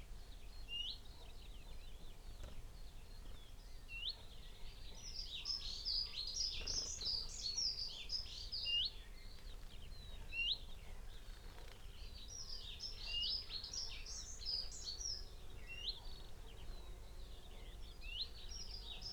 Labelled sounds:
Willow Warbler (Phylloscopus trochilus)